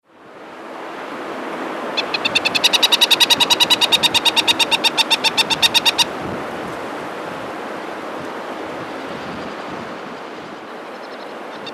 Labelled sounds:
Herald Petrel (Pterodroma heraldica)
- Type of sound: call
- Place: Motu, Isla de Pascua-Easter Island, Chile
- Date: 2003-03-04